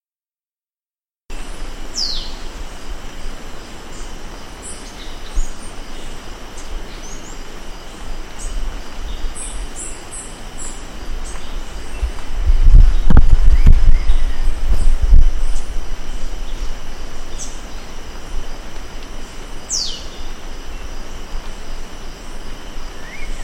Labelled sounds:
Fulvous Shrike-Tanager (Lanio fulvus)
- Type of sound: call
- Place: Cabañas Yankuam, Zamora-Chinchipe, Ecuador
- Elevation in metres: 900
- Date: 2015-02-01 09:00